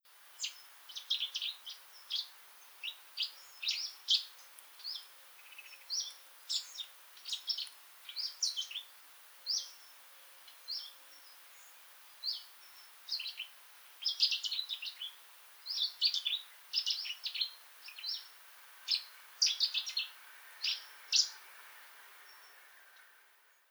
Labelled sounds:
Cetti's Warbler (Cettia cetti)
- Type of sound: song
- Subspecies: cetti
- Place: Hobokense Polder, Antwerpen, Belgium
- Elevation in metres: 0
- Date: 2017-07-19 08:00